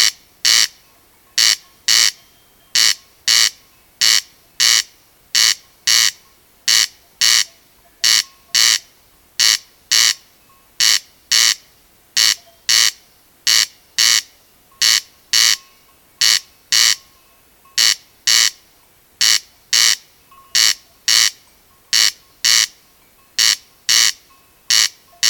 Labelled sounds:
Corn Crake (Crex crex)
- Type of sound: song